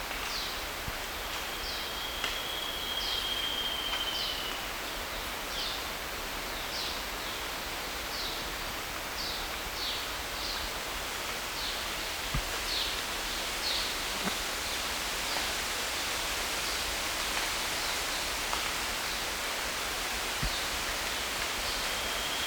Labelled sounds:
Little Bronze Cuckoo (Chrysococcyx minutillus)
- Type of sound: song
- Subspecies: rufomerus
- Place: Northeast Kisar Island, Terselatan, Maluku Barat Daya, Maluku, Indonesia
- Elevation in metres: 30
- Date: 2010-10-12 08:00
- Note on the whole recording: Subspecific identification tentative only, based on published distribution data (White & Bruce 1986). Could be nominate subspecies perhaps